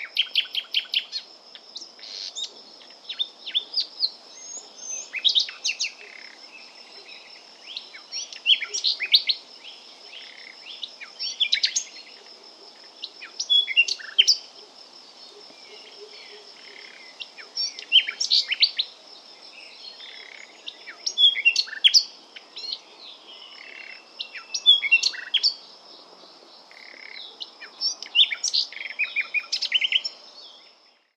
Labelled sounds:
Common Nightingale (Luscinia megarhynchos)
- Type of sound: song